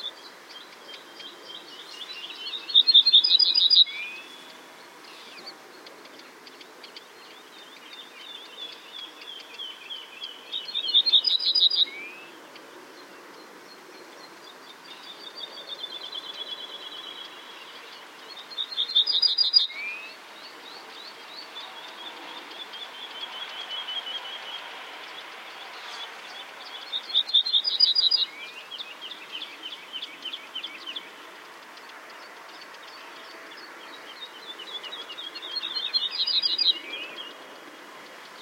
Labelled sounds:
Ortolan Bunting (Emberiza hortulana)
- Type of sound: song